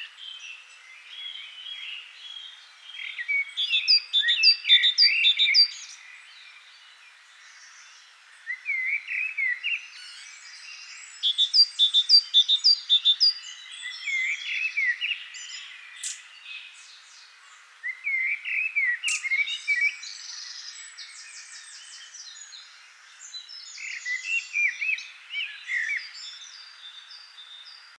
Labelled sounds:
Great Tit (Parus major)
- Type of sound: song